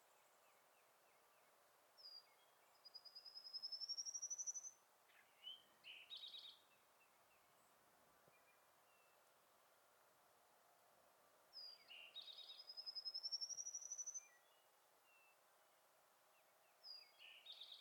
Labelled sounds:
Prairie Warbler (Setophaga discolor)
- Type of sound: song
- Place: Findlay Township (near Imperial), Allegheny County, Pennsylvania, United States
- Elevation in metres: 360
- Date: 2020-05-11 19:00